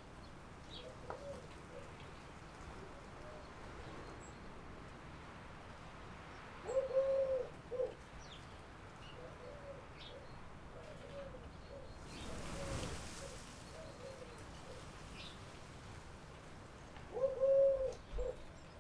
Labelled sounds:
Eurasian Collared Dove (Streptopelia decaocto)
- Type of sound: call